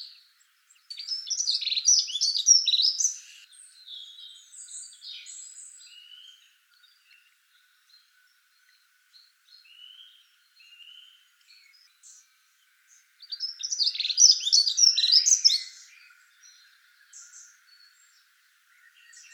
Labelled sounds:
Dunnock (Prunella modularis)
- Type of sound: song